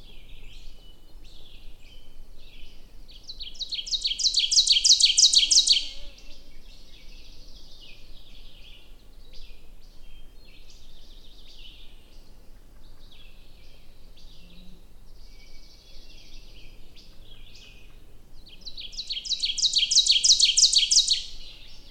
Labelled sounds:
Ovenbird (Seiurus aurocapilla)
- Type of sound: song